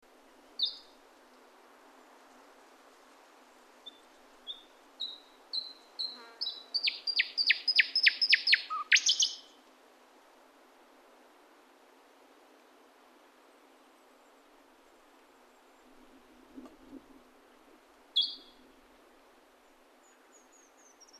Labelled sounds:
Noisy Scrubbird (Atrichornis clamosus)
- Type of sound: Song
- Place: Cheyne Beach, WA, Australia
- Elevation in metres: 5
- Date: 2009-10-23